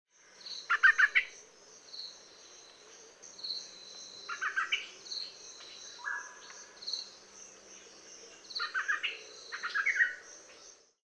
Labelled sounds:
Little Greenbul (Eurillas virens)
- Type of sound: call
- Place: Farasutu Forest, Gambia
- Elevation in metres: 10
- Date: 2018-06-20 08:30